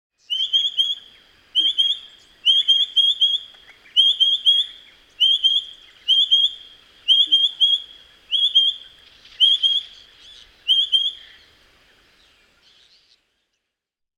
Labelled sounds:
Noisy Miner (Manorina melanocephala)
- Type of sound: alarm call
- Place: Capertee River, NSW, Australia
- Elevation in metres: 320
- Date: 2013-11-21 10:00
- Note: Possible alarm call